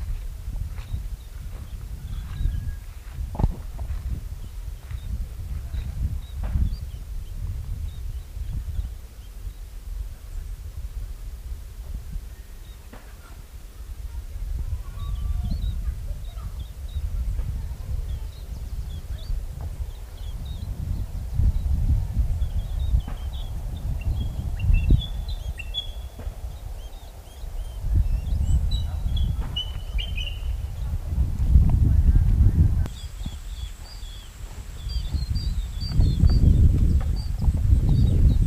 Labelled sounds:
Hunstein's Mannikin (Lonchura hunsteini)